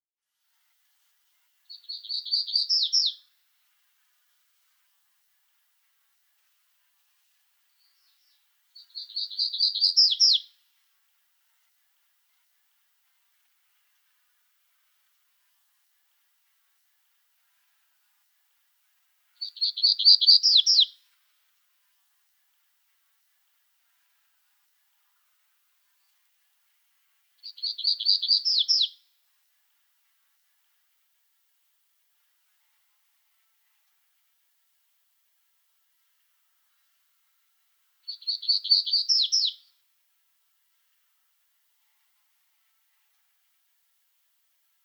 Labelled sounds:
Black-throated Grey Warbler (Setophaga nigrescens)
- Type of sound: song
- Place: NF Road 626, Mt Ord, near Sunflower, Maricopa Co, Arizona, United States
- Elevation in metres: 1800
- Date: 2013-04-20 10:39